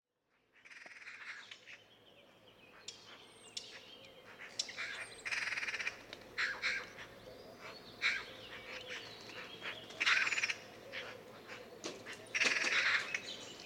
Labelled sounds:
Eurasian Magpie (Pica pica)
- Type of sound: call
- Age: adult
- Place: Arrondissement de Toulouse (near Cornebarrieu), Haute-Garonne, Occitanie, France
- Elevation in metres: 160
- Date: 2023-05-01 07:30
- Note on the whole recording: Chattered hassles in a group of Magpies